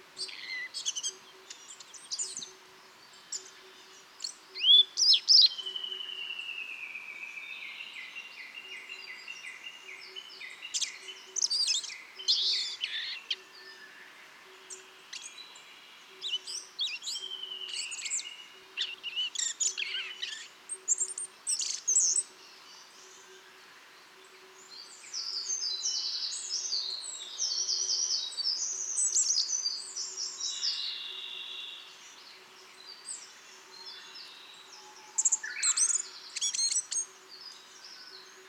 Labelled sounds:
Asian Brown Flycatcher (Muscicapa dauurica)